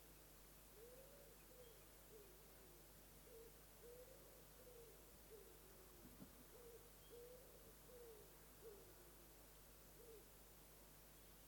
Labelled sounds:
Common Wood Pigeon (Columba palumbus)
- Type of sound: dawn song
- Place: Kinloch, Isle of Rum, Scotland, United Kingdom
- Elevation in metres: 10
- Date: 2021-04-13 05:19